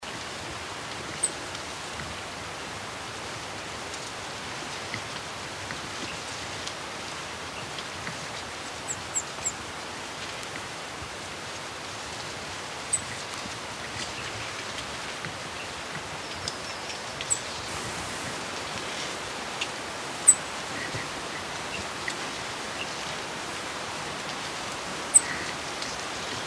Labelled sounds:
Masked Mountain Tanager (Tephrophilus wetmorei)
- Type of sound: call
- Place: Morona-Santiago: Quebrada Galgalán, Ecuador
- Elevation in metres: 3365
- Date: 1993-05-31 07:30